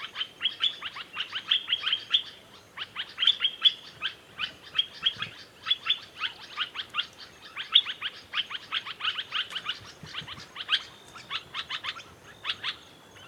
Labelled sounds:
Dark-capped Bulbul (Pycnonotus tricolor)
- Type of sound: call